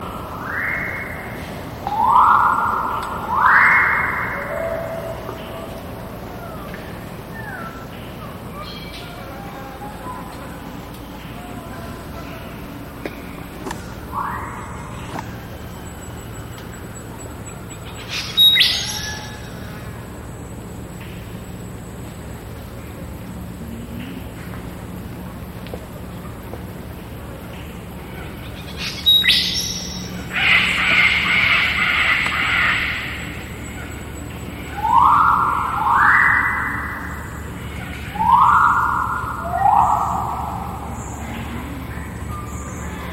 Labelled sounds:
Magnificent Riflebird (Ptiloris magnificus)
- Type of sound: song
- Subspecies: magnificus
- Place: Amamapare, Freeport, Papua, Indonesia
- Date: 2002-04-18 07:55